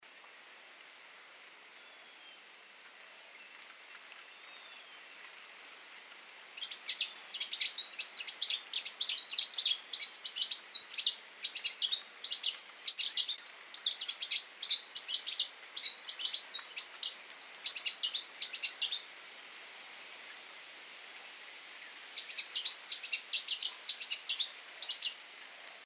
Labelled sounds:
Canary Flyrobin (Devioeca papuana)
- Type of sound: call, song
- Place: Kumul Lodge, Enga province, Papua New Guinea
- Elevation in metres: 2800
- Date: 2007-06-23 12:59
- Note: Response to playback. Score for song